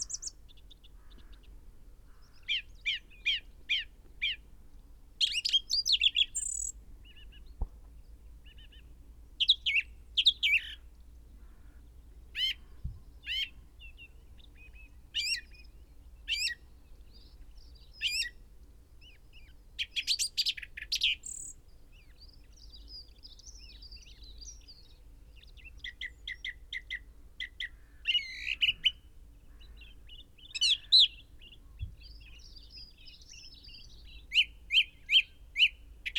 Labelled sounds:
Song Thrush (Turdus philomelos)
- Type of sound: song
- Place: Ryedale District (near Weaverthorpe), North Yorkshire, England, United Kingdom
- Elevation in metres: 90
- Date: 2016-03-11 06:44